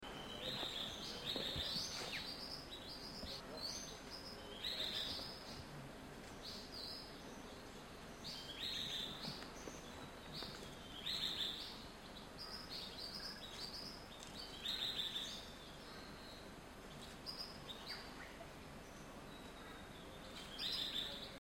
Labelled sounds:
Australian Logrunner (Orthonyx temminckii)
- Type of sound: call
- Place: O'Reilly's Rainforest Retreat, Lamington National Park, Queensland, Australia
- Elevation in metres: 900
- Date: 2016-12-24 07:00
- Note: A bird calling from forest next to a boardwalk at the resort